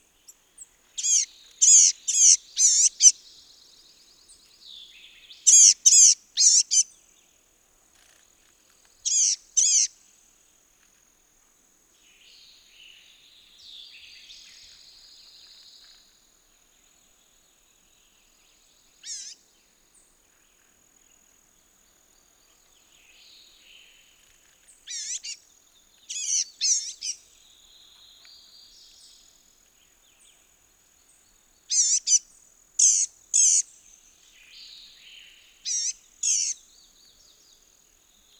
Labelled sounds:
Blue-grey Gnatcatcher (Polioptila caerulea)
- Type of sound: call